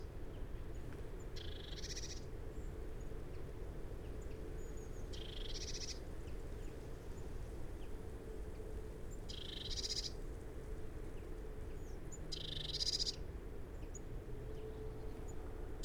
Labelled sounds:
Eurasian Blue Tit (Cyanistes caeruleus)
- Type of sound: call
- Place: Ryedale District (near West Lutton), North Yorkshire, England, United Kingdom
- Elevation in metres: 100
- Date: 2017-02-13 08:14